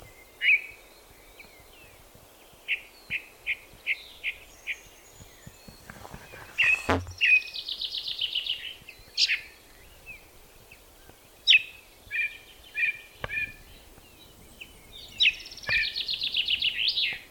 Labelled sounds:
Ring Ouzel (Turdus torquatus)
- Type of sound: song
- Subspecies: alpestris
- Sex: male
- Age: adult
- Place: Selzach, Lebern, Solothurn, Switzerland
- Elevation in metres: 1400
- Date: 2020-04-08 07:30